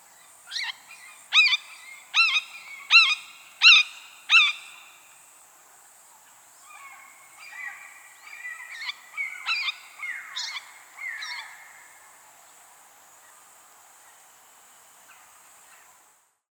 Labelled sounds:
Red-shouldered Hawk (Buteo lineatus)
- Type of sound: flight call